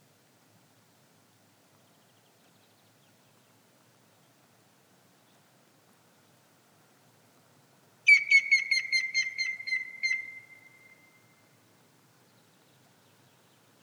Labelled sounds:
Grey-headed Woodpecker (Picus canus)
- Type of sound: song